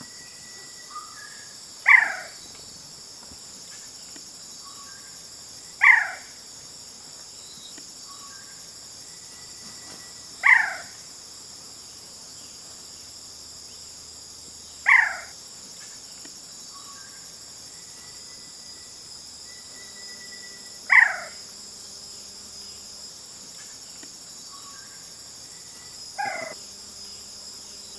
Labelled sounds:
Bornean Banded Pitta (Hydrornis schwaneri)
- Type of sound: call
- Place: Mt. Trusmadi Forest Reserve, Malaysia
- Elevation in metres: 1300
- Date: 2022-11-10 10:30